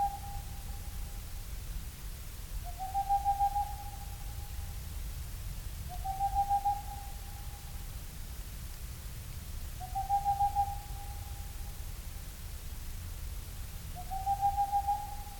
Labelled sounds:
Boreal Owl (Aegolius funereus)
- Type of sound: song